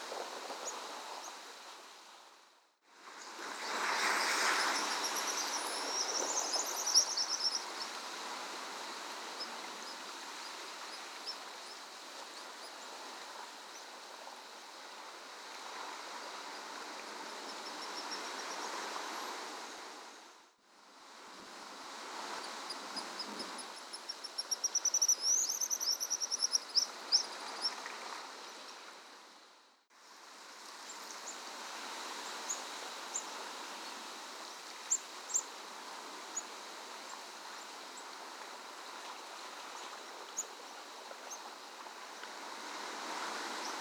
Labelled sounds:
Pigeon Guillemot (Cepphus columba)